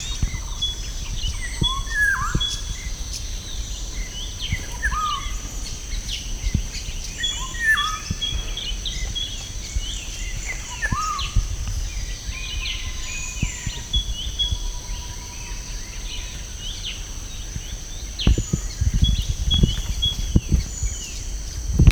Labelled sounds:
Dark-throated Oriole (Oriolus xanthonotus)
- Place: Taman Negara, Sungai Relau, Merapoh, Pahang, Malaysia
- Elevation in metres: 180
- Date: 2024-04-07 08:37